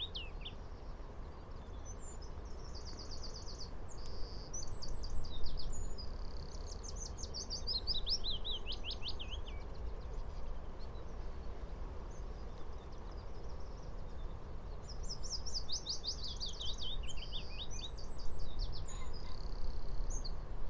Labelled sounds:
Willow Warbler (Phylloscopus trochilus)
- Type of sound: song